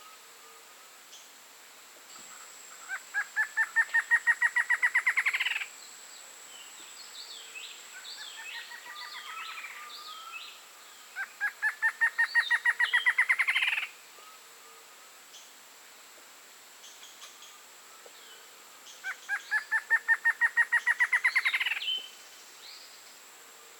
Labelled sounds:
Bolivian Slaty Antshrike (Thamnophilus sticturus)
- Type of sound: song
- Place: San Joaquin (near Puerto Ustarez), Mamore, Departamento del Beni, Bolivia
- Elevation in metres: 140
- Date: 2022-01-28 09:46